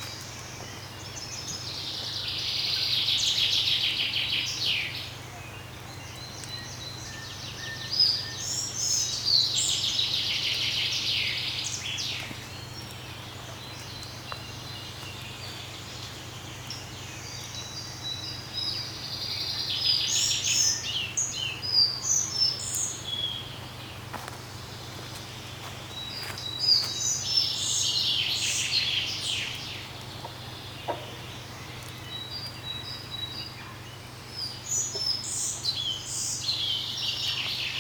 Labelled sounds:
Collared Flycatcher (Ficedula albicollis)
- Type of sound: song